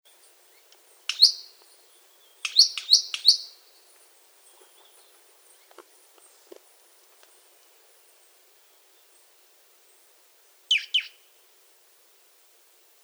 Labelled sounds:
Beautiful Jay (Cyanolyca pulchra)
- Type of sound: call
- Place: 9km ENE Mindo, Pichincha, Ecuador
- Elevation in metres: 2200
- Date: 1997-07-20 06:30
- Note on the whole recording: Natural calls from pasture with second growth; probably only a single bird